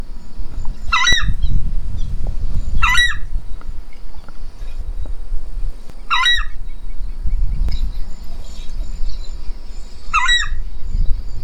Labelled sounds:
Southern Screamer (Chauna torquata)
- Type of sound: song
- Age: adult
- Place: Palmeiras de Goiás, Palmeiras de Goiás, Goiás, Brazil
- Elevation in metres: 600
- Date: 2021-03-25 9:27